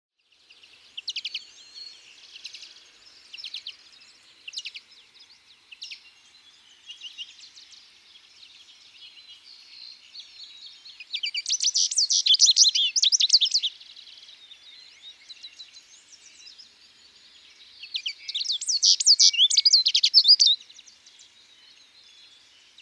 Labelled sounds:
American Goldfinch (Spinus tristis)
- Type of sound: call, song
- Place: Dairymart Ponds, San Diego County, California, United States
- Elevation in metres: 10
- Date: 2013-04-04 11:00